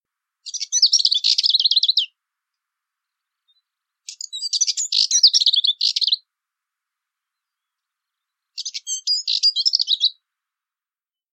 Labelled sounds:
Marmora's Warbler (Curruca sarda)
- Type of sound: song
- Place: Vivario, Haute-Corse, Corsica, France
- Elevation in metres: 1100
- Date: 2015-05-07 17:30